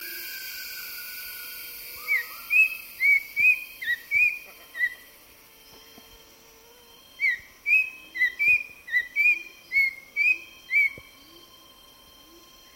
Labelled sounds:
Olive Flyrobin (Kempiella flavovirescens)
- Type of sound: song
- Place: Tangguh, West Papua, Indonesia
- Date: 2002-03-25 10:00